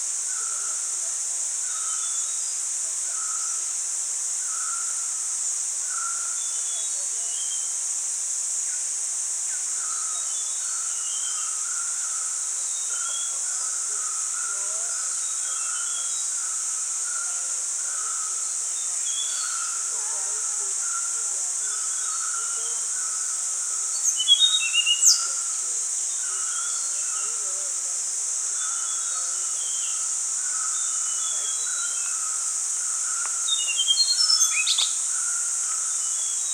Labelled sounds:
Tickell's Blue Flycatcher (Cyornis tickelliae)
- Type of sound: song